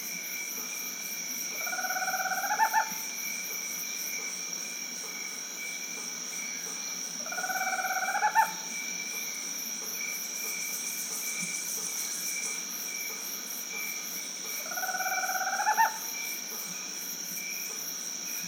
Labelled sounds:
Tropical Screech Owl (Megascops choliba)
- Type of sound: song